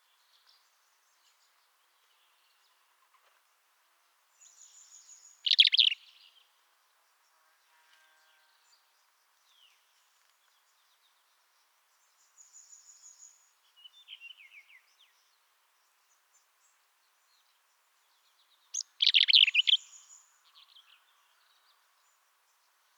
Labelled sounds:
Pied Wheatear (Oenanthe pleschanka)
- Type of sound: song